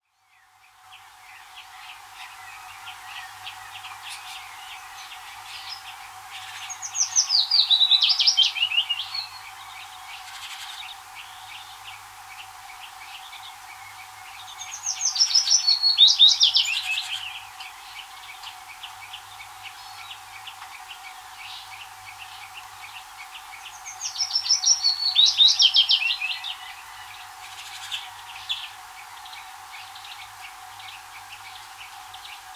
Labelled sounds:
Willow Warbler (Phylloscopus trochilus)
- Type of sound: song
- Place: Straumsbukta SNI, Norway
- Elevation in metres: 10
- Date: 2022-07-09 06:00
- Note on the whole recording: Zoom H5 EM-272 in Blimp 24bit/96Khz